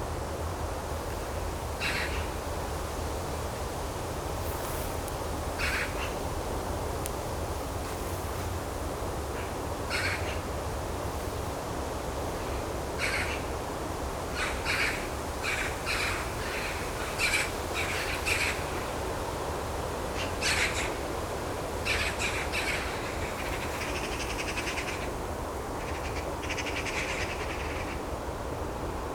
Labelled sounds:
Eurasian Magpie (Pica pica)